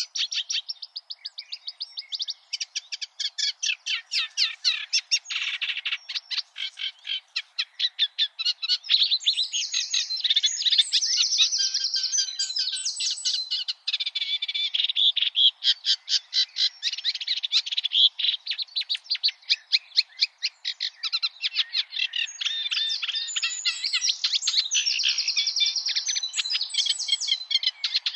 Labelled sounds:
Eurasian Reed Warbler (Acrocephalus scirpaceus)
- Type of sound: song